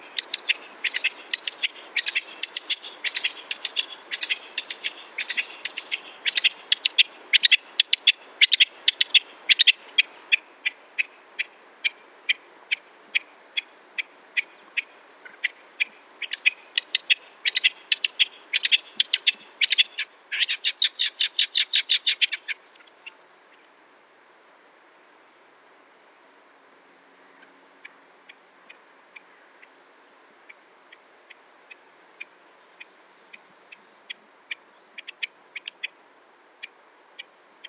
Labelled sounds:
Rock Partridge (Alectoris graeca)
- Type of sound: song
- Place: Rüschegg, Schwarzenburg District, Canton of Bern, Switzerland
- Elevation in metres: 1800
- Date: 2009-05-23 10:00